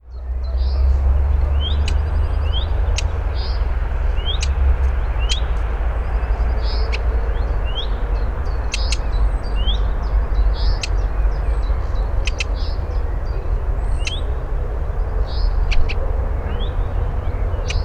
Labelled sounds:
Sedge Warbler (Acrocephalus schoenobaenus)
- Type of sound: imitation, song
- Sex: male
- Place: Norwich, Norfolk, England, United Kingdom
- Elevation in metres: 10
- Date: 2021-05-02 16:00
- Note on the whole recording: Starts with tacking from a Lesser Whitethroat followed by Sedge Warbler mimicing Blue Tit